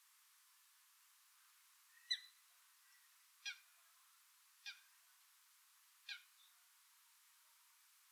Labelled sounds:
Eurasian Coot (Fulica atra)
- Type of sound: nocturnal flight call
- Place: Nijmegen, Nijmegen, Gelderland, Netherlands
- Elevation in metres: 30
- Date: 2020-08-17 01:35